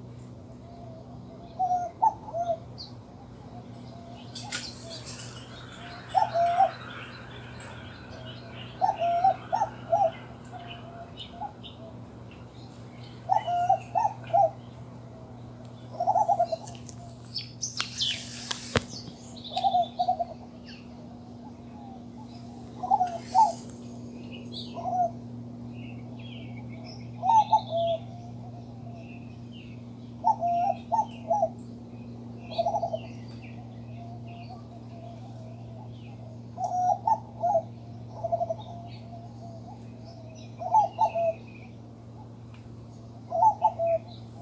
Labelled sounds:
Bar-shouldered Dove (Geopelia humeralis)
- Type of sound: song